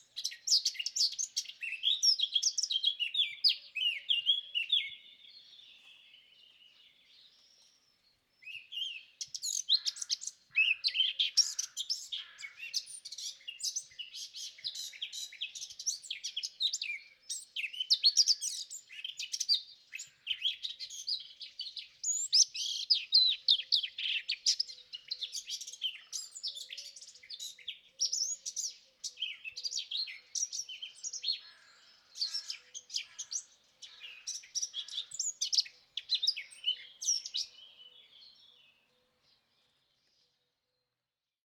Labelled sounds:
Eurasian Blackcap (Sylvia atricapilla)
- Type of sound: song